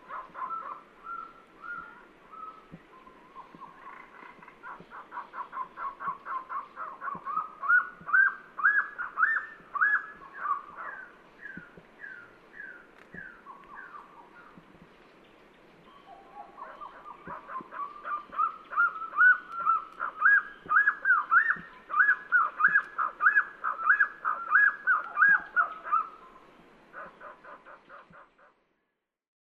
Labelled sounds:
Brown Mesite (Mesitornis unicolor)
- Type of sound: song